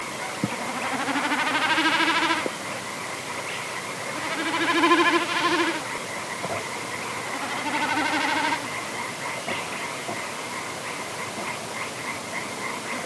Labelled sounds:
Common Snipe (Gallinago gallinago)
- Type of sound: drumming
- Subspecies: gallinago
- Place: Biebrza Marshes, Dluga Luka, Poland
- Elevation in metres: 100
- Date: 2013-04-25 21:35
- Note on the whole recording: drumming of several birds at night in display flight, instrumental sound used for display